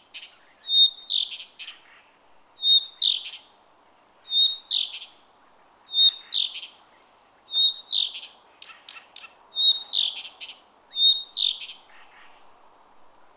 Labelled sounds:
Blyth's Reed Warbler (Acrocephalus dumetorum)